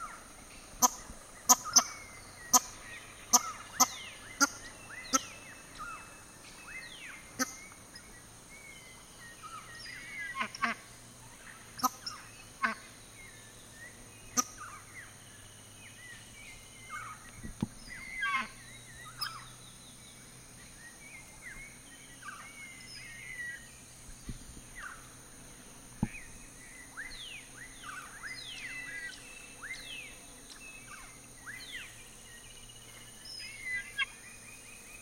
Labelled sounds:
Ocellated Turkey (Meleagris ocellata)
- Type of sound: call